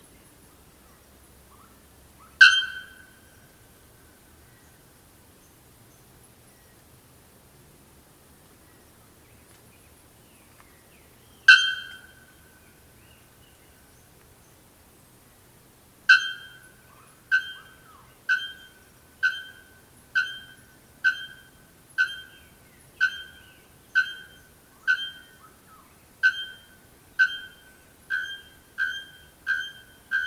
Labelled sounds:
Bare-throated Bellbird (Procnias nudicollis)
- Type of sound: song
- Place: Doutor Pedrinho, Doutor Pedrinho, Santa Catarina, Brazil
- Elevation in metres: 500
- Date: 2015-12-05 09:43